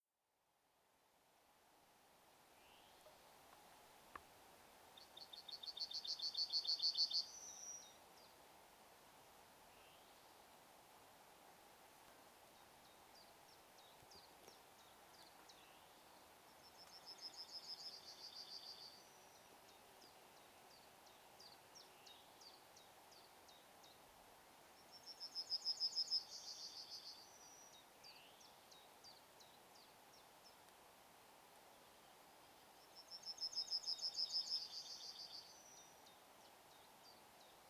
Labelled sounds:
Yellowhammer (Emberiza citrinella)
- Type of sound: song
- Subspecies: citrinella
- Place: Järveküla, Tarvastu Parish, Viljandi County, Estonia
- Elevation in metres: 50
- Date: 2019-07-07 07:00
- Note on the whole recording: Poor recording, just for analysis. Typical song. High pass filter applied